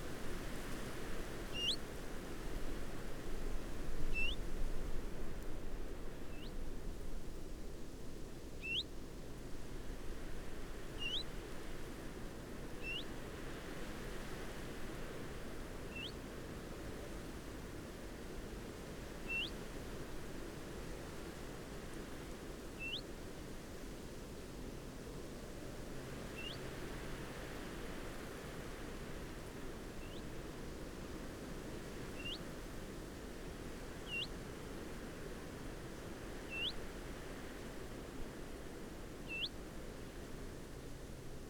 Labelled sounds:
Willow Warbler (Phylloscopus trochilus)
- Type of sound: call